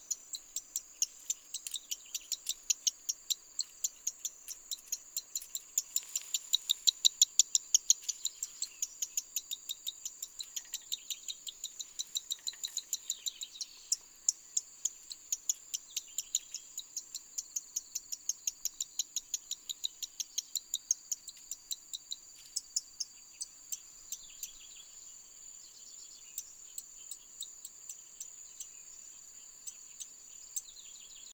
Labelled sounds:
'Mantaro Thornbird' (Phacellodomus tax)
- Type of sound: call